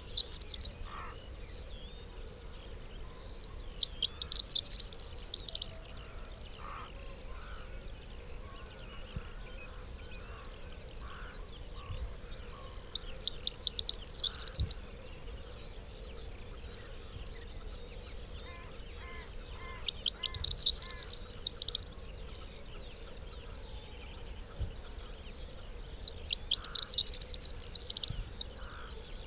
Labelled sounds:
Corn Bunting (Emberiza calandra)